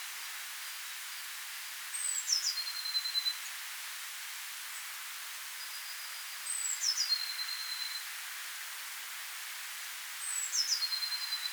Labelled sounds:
Eurasian Blue Tit (Cyanistes caeruleus)
- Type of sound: song